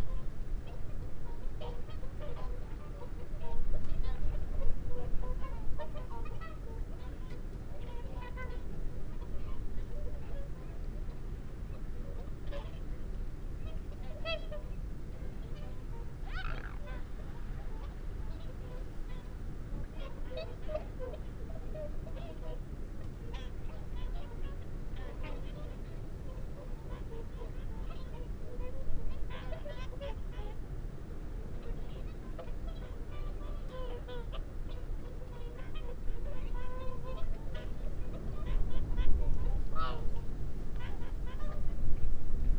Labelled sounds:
Whooper Swan (Cygnus cygnus)